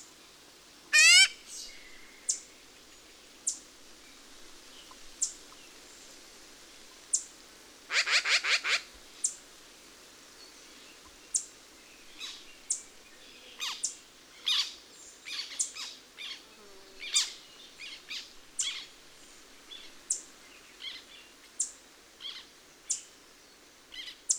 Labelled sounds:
Black-billed Magpie (Pica hudsonia)
- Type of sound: call